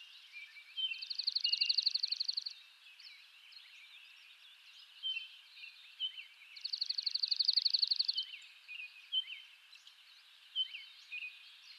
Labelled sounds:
Dark-eyed Junco (Junco hyemalis)
- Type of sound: song